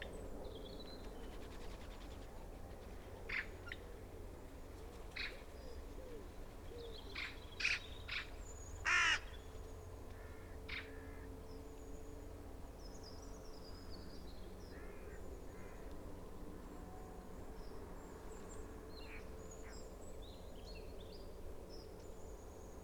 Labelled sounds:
Eurasian Magpie (Pica pica)
- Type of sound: call